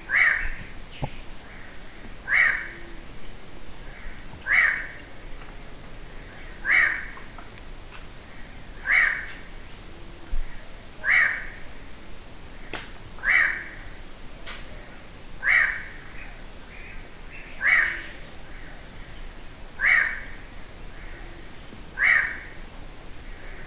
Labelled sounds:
Hooded Tinamou (Nothocercus nigrocapillus)
- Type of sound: song